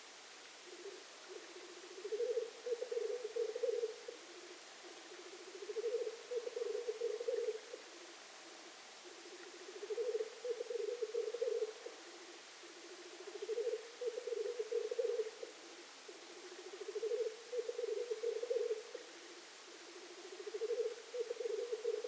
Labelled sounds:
Black Grouse (Lyrurus tetrix)